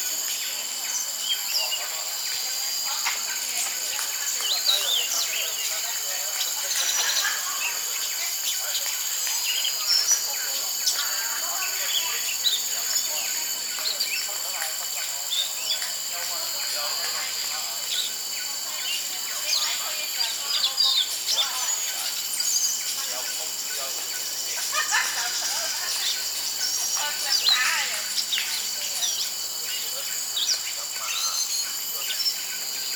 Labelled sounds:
Brown-streaked Flycatcher (Muscicapa williamsoni)
- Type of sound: subsong